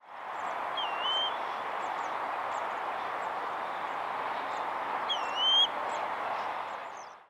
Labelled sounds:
Grey Plover (Pluvialis squatarola)
- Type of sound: flight call
- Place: Villeneuve-lès-Maguelone, Hérault, Occitanie, France
- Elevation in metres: 0
- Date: 2021-04-22 09:00